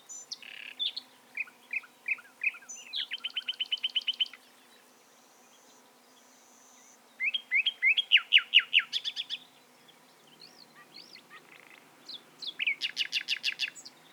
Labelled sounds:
Common Nightingale (Luscinia megarhynchos)
- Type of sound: song